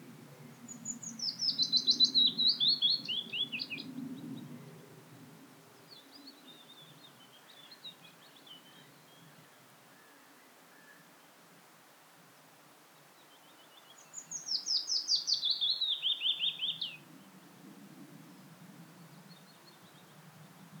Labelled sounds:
Willow Warbler (Phylloscopus trochilus)
- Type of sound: song
- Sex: male
- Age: adult
- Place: Gmina Podegrodzie (near Stary Sącz), nowosądecki, Lesser Poland Voivodeship, Poland
- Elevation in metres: 300
- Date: 2022-04-21 15:30